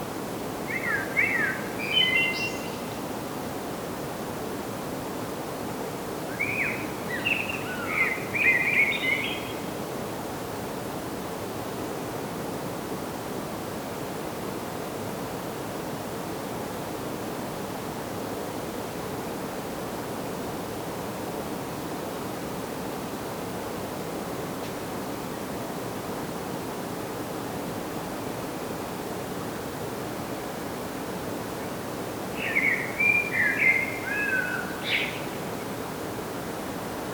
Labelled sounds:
Common Blackbird (Turdus merula)